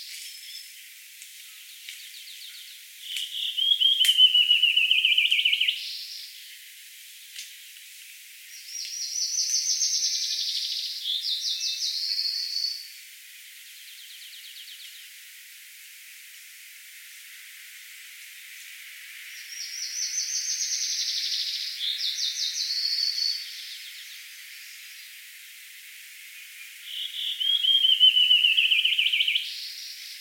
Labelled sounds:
Stripe-throated Jery (Neomixis striatigula)
- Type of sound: song